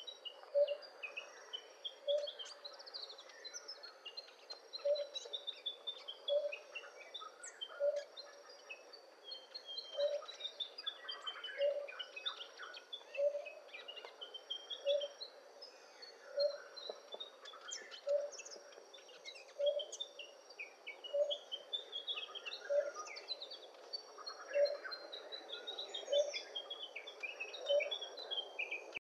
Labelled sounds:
Yellow-billed Barbet (Trachyphonus purpuratus)
- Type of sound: song